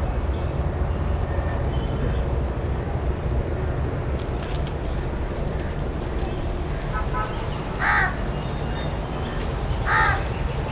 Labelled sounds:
House Crow (Corvus splendens)
- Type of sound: call